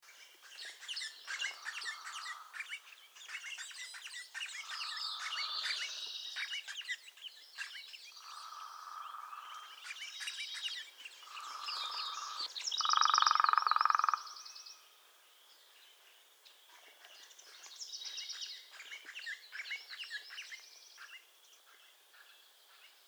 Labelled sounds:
Hepatic Tanager (Piranga hepatica)
- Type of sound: call
- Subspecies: hepatica
- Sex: female, male
- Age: adult
- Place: Rucker Canyon, Chiricahua Mountains, United States
- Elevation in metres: 1800
- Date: 2020-06-03 05:46
- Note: interaction calls in chasing flight, apparently between a pair